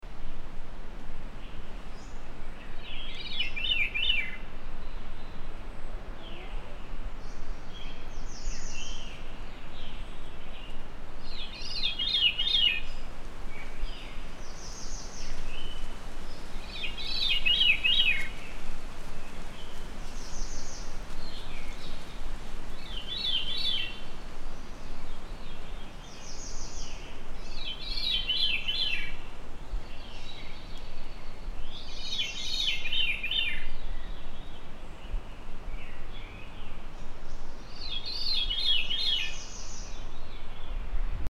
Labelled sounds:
Veery (Catharus fuscescens)
- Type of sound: song
- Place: Danby (near Spencer), Tompkins County, New York, United States
- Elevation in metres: 500
- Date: 2018-06-14 07:00